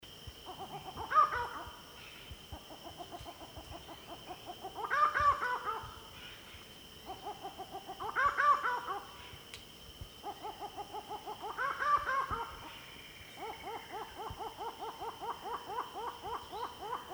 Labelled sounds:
Laughing Falcon (Herpetotheres cachinnans)
- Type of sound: song
- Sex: female, male
- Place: Centro de Pesquisa Canguçu, Pium, Tocantins, Brazil
- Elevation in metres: 200
- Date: 2019-08-23 09:00